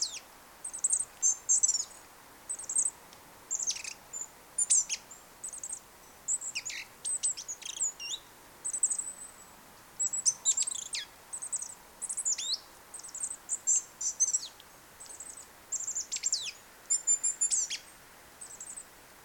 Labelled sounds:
Goldcrest (Regulus regulus)